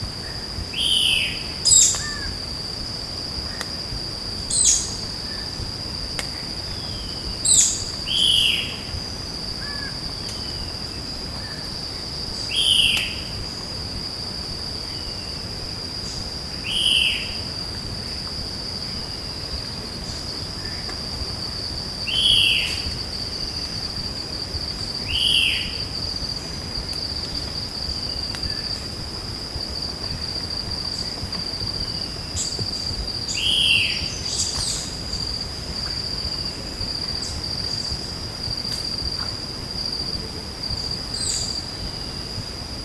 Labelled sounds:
Tufted Antshrike (Mackenziaena severa)
- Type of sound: call